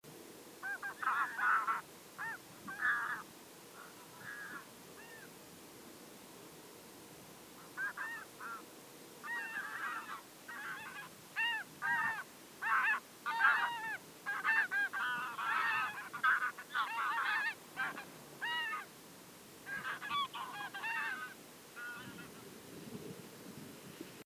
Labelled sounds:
Greylag Goose (Anser anser)
- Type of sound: call
- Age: juvenile
- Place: Gmina Urszulin (near Zabrodzie), Włodawa County, Lublin Voivodeship, Poland
- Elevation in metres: 160
- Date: 2013-10-12 15:43
- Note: flock of adults with young birds in: 0:02.227 ; 0:04.934 ; 0:11.313 ; 0:14.200